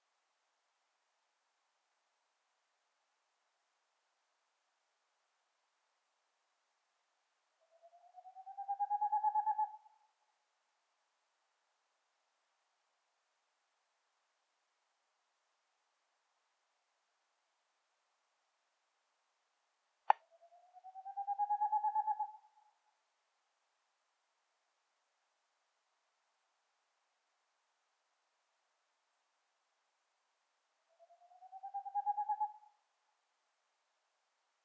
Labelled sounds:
Boreal Owl (Aegolius funereus)
- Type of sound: song